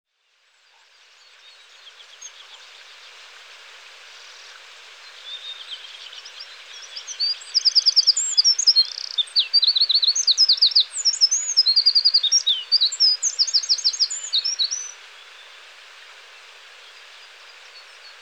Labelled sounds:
Eurasian Wren (Troglodytes troglodytes)
- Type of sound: song
- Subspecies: islandicus
- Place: Skeidararsandur, Iceland
- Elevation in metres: 50
- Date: 1996-06-17